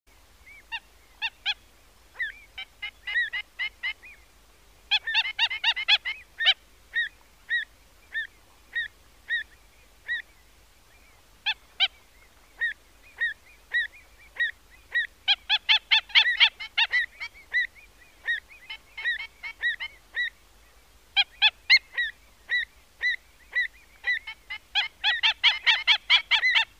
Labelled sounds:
Black-winged Stilt (Himantopus himantopus)
- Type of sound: call
- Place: salinas de bonanza, sanlúcar de barrameda, cádiz, andalucía, Spain
- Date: 2016-08-07